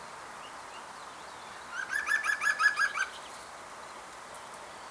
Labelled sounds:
European Green Woodpecker (Picus viridis)
- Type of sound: song
- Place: Villepreux, Yvelines, Île-de-France, France
- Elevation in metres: 80
- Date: 2020-03-23 06:30